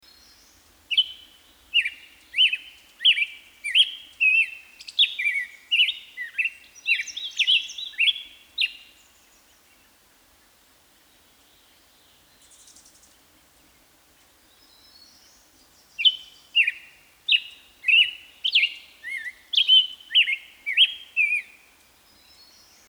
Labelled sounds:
Black-headed Grosbeak (Pheucticus melanocephalus)
- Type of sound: song
- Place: Newton Heights, Victoria, British Columbia, Canada
- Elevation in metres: 110
- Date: 2019-05-13 08:20